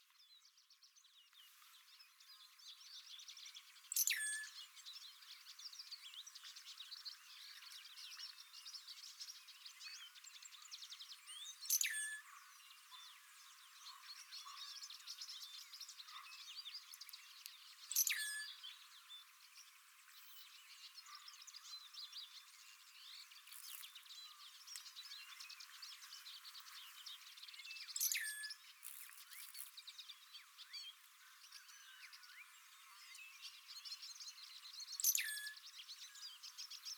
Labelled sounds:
Black-and-white Tanager (Conothraupis speculigera)
- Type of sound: song
- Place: San Pablo Province, Cajamarca, Peru
- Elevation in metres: 2000
- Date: 2019-05-04 10:30